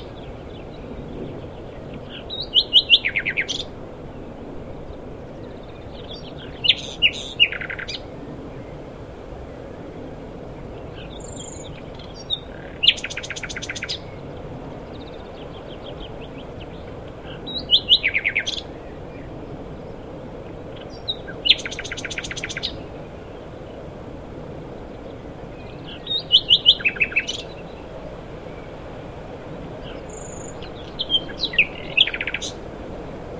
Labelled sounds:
Common Nightingale (Luscinia megarhynchos)
- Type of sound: song